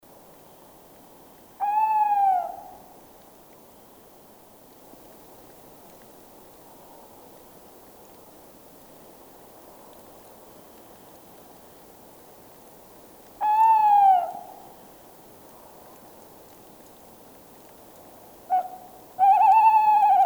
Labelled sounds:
Tawny Owl (Strix aluco)
- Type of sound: call
- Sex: male
- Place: Furnes, Hosbjor, county of Hedmark, Norway
- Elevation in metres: 520
- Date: 2012-12-30 17:00